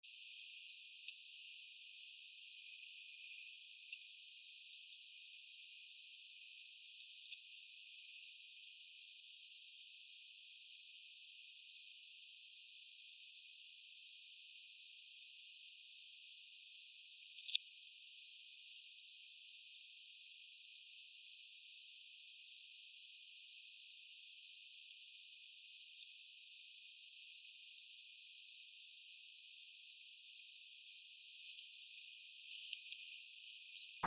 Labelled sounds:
Common Chiffchaff (Phylloscopus collybita)
- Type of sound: call
- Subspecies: tristis
- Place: Shieli District, Kyzylorda Province, Kazakhstan
- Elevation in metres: 140
- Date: 2014-05-01 18:00